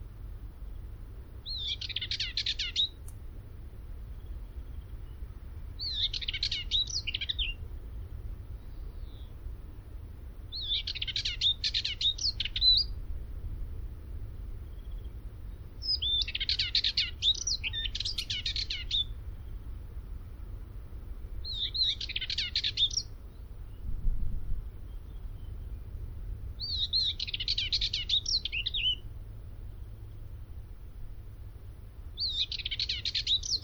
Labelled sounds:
Sardinian Warbler (Curruca melanocephala)
- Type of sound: song